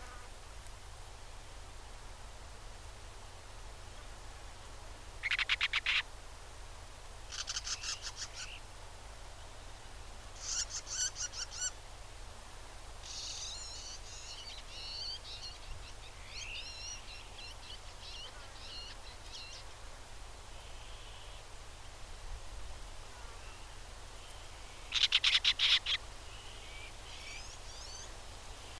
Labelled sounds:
Woodchat Shrike (Lanius senator)
- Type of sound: begging call
- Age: juvenile
- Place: bollullos par del condado, huelva, andalucía, Spain
- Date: 2016-06-25